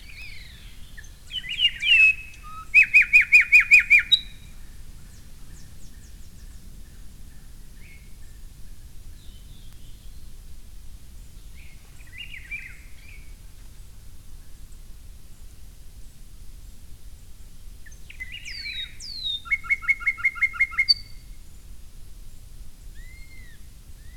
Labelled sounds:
Banded Wren (Thryophilus pleurostictus)